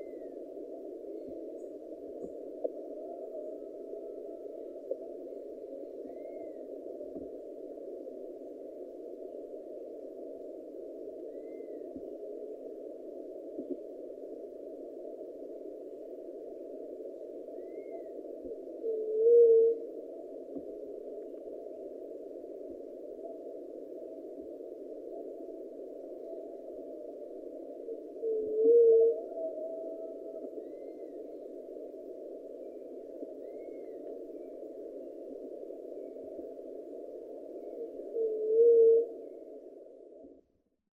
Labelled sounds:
White-tipped Dove (Leptotila verreauxi)
- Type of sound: call